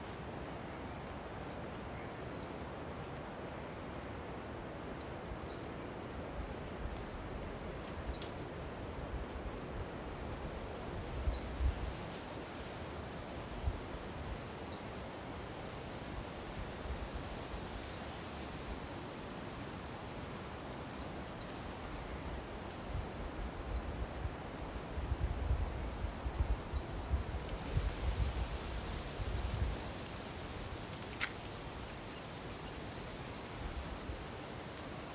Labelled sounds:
Ashy-throated Warbler (Phylloscopus maculipennis)
- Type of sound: call, song
- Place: Baihexi, Dali, Yunnan, China
- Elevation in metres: 2400
- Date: 2021-10-30 11:12